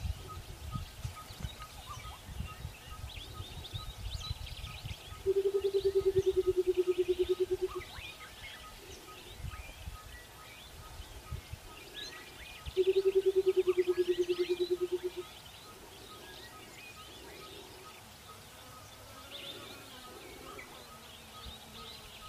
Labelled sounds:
Burchell's Coucal (Centropus burchellii)
- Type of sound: call
- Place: Grahamstown (near Alicedale), Western District, Eastern Cape, South Africa
- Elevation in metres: 340
- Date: 2014-11-02 10:00
- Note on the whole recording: No modification. Bird seen on top of shrub calling repeatedly